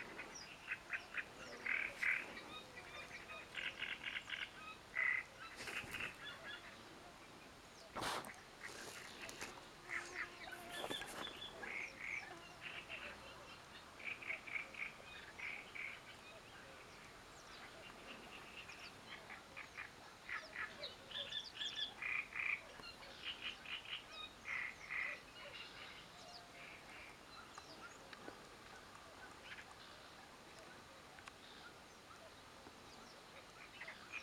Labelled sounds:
Great Reed Warbler (Acrocephalus arundinaceus)
- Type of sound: song